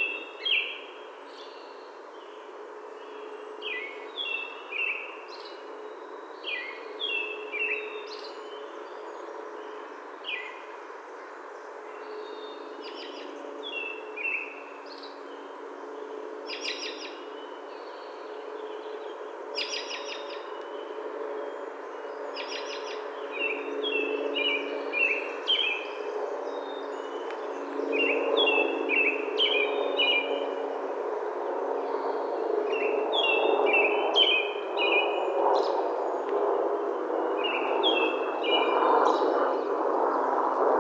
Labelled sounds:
American Robin (Turdus migratorius)
- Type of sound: song